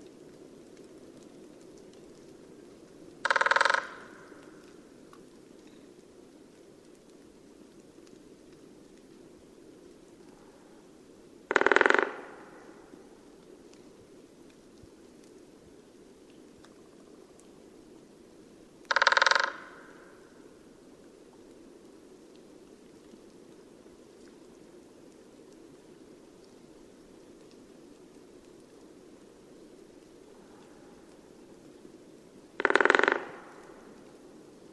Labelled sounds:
Great Spotted Woodpecker (Dendrocopos major)
- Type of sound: drumming